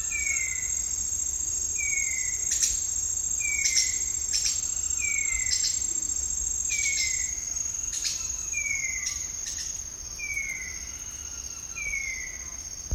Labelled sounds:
Slaty-capped Shrike-Vireo (Vireolanius leucotis)
- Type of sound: song